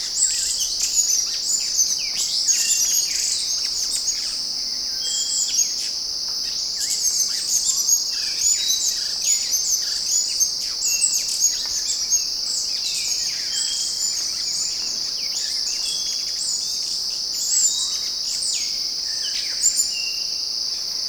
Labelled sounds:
Philippine Jungle Flycatcher (Cyornis ruficauda)
- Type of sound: song
- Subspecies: boholensis
- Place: Rajah Sikatuna NP, Bohol, Philippines
- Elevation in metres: 380
- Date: 2014-03-18 06:30
- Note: Loop trail, responding to playback, perched on a branch ca 5 m from ground